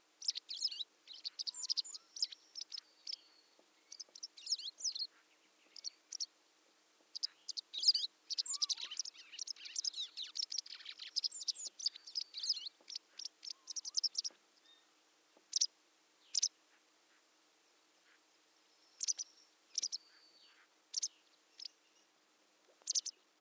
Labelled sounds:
White Wagtail (Motacilla alba)
- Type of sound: call, song
- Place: Norsbo, Falun, Dalarna, Sweden
- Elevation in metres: 140
- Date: 1979-04-22 07:30